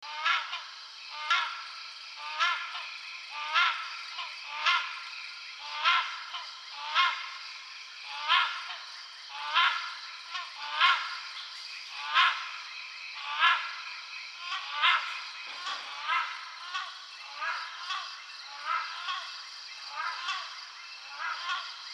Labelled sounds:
Rhinoceros Hornbill (Buceros rhinoceros)
- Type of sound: flight call
- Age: adult
- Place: Bumbun Cegar Anjing, Jerantut District (near Kuala Tahan), Pahang, Malaysia
- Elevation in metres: 80
- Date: 2005-03-01 06:59
- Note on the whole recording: two Hornbills are leaving their sleeping tree at morning